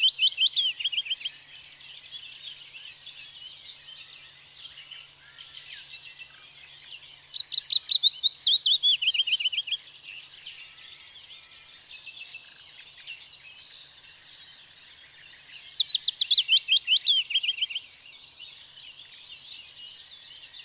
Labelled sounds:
Willow Warbler (Phylloscopus trochilus)
- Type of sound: song